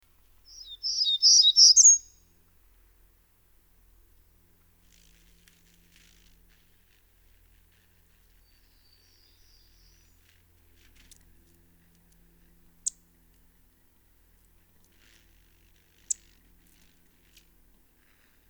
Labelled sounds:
Townsend's Warbler (Setophaga townsendi)
- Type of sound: call, song
- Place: English Camp, San Juan Island National Historical Park, San Juan Co., Washington, United States
- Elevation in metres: 10
- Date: 2011-04-22 15:50